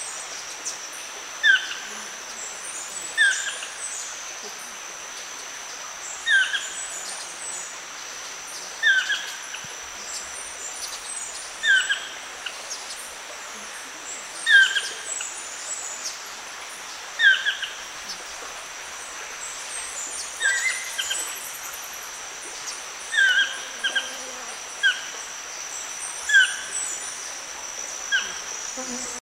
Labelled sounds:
Yellow-throated Toucan (Ramphastos ambiguus)
- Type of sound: song